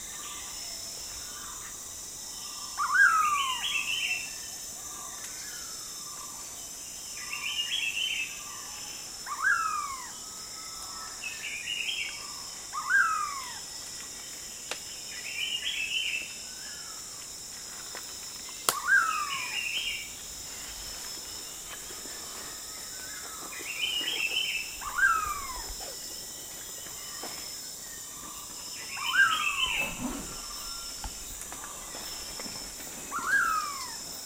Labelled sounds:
Blue-headed Pitta (Hydrornis baudii)